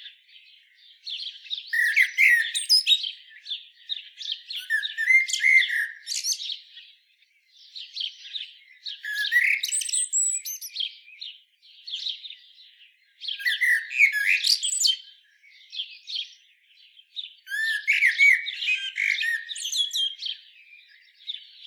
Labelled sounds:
Common Blackbird (Turdus merula)
- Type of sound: song